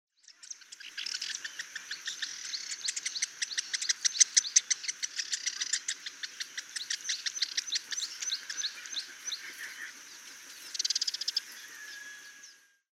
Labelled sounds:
Buff-bellied Warbler (Phyllolais pulchella)
- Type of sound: call
- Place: Lake Awassa, Ethiopia
- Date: 2015-12-17 9:00